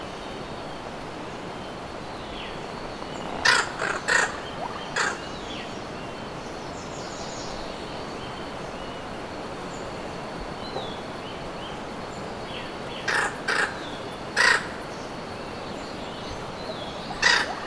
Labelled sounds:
Blue-banded Toucanet (Aulacorhynchus coeruleicinctis)
- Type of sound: call
- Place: Coroico, La Paz, BO, Bolivia
- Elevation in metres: 1800
- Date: 2005-11-21 08:48
- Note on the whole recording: Habitat: Roadside, cloudforest. Weather: Overcast, cool. Perch height: 15m. Distance to observer: 15m. Id-ed by: Sight. Sex of main vocalizer: ?. Number vocalizing: 1